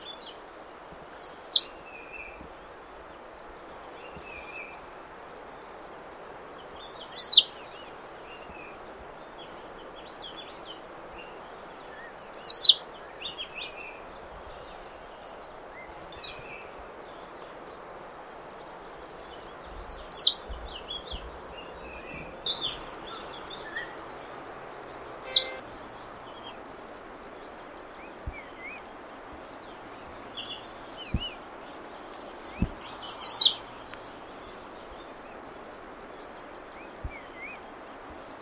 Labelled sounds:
Slaty-blue Flycatcher (Ficedula tricolor)
- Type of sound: song
- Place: Balang Shan Pass, Sichuan, China
- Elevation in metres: 4500
- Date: 2015-06-06 10:30